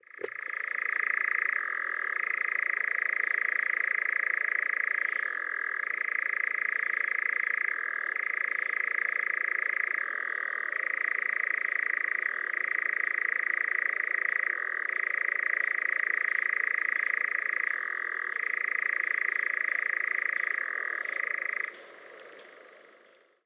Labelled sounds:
European Nightjar (Caprimulgus europaeus)
- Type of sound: song
- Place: Saint-Mars-la-Brière, Sarthe, Pays de la Loire, France
- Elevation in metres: 90
- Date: 2022-07-01 23:00